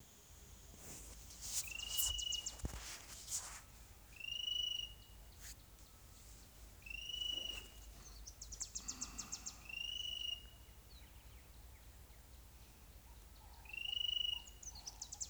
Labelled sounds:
Brubru (Nilaus afer)
- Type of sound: call
- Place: Lusaka, Lusaka Province, Zambia
- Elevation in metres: 1200
- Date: 2019-08-17 06:26
- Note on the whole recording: Heard calling in miombo woodland. Gain increased